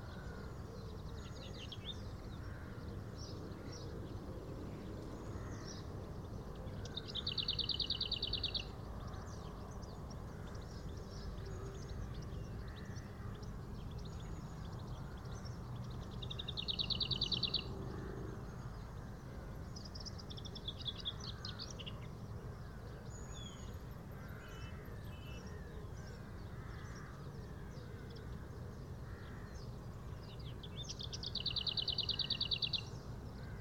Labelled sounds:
Lesser Whitethroat (Curruca curruca)
- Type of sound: song